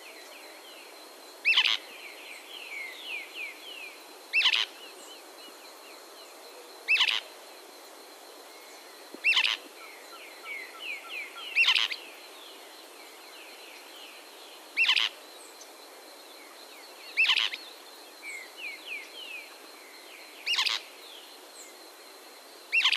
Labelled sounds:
Highland Elaenia (Elaenia obscura)
- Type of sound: song